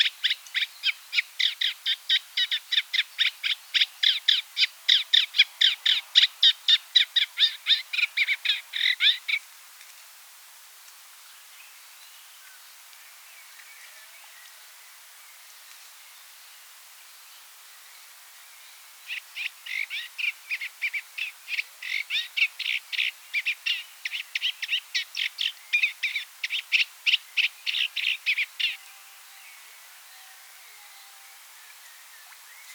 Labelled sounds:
Eurasian Reed Warbler (Acrocephalus scirpaceus)